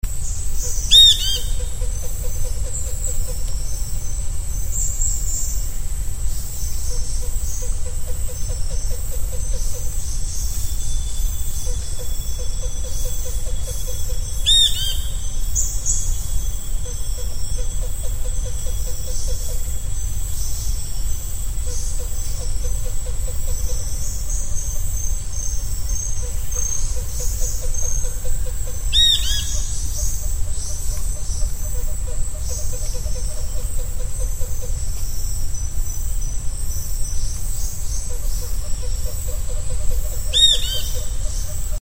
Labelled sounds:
Crimson-winged Woodpecker (Picus puniceus)
- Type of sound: call
- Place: Sungai Wain Protection Forest, East Kalimantan, Borneo, Indonesia
- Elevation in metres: 50
- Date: 2005-04-28
- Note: Late afternoon. Primary forest in unburned part